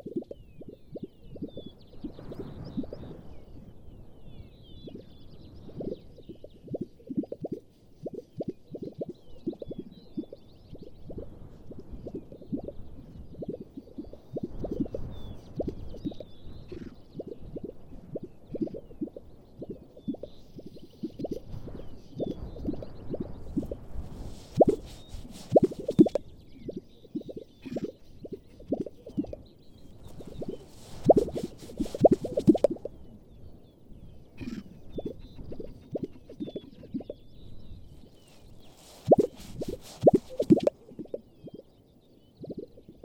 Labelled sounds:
Gunnison Grouse (Centrocercus minimus)
- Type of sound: lekking